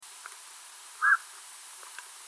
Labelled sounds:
Black-crowned Night Heron (Nycticorax nycticorax)
- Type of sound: nocturnal flight call
- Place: Larrau, Pyrénées-Atlantiques, Nouvelle-Aquitaine, France
- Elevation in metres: 1300
- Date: 2020-08-31 23:00